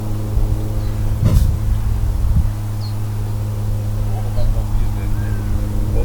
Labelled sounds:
Ortolan Bunting (Emberiza hortulana)
- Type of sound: flight call
- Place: Herk-de-Stad, Limburg, Vlaanderen, Belgium
- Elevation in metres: 20
- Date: 2018-09-16 10:00